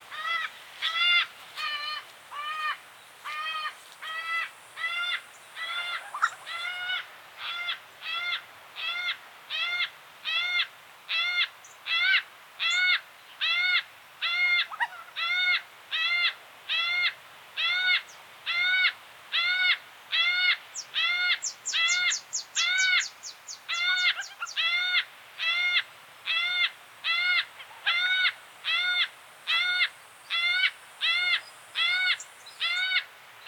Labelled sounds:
Yellow-tailed Black Cockatoo (Zanda funerea)
- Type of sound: begging call
- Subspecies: funerea
- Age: juvenile
- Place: Culburra Beach, Shoalhaven City Council, New South Wales, Australia
- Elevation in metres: 0
- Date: 2017-12-11 08:30
- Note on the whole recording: Begging calls of juvenile Cockatoo. Adult male and female also present